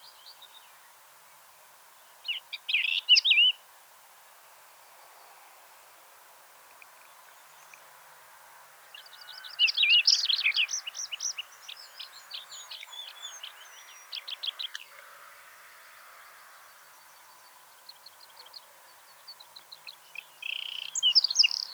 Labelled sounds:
Whinchat (Saxicola rubetra)
- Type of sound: song